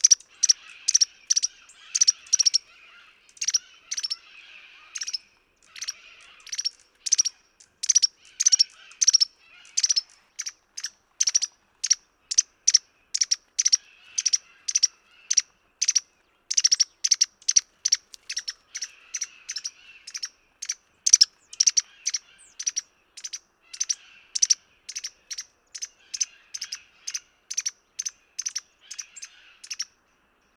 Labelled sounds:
Bolivian Spinetail (Cranioleuca henricae)
- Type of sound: song
- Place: Along road down to the Río Khatu; near Inquisivi, La Paz, Bolivia
- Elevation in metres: 2300
- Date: 2013-08-23 06:45